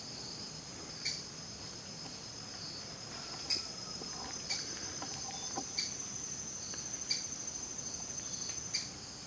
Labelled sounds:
Snethlage's Tody-Tyrant (Hemitriccus minor)
- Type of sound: call, song
- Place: Parque natural de Porto Velho - Rondônia, Brazil
- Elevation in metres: 80
- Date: 2023-08-04 7:50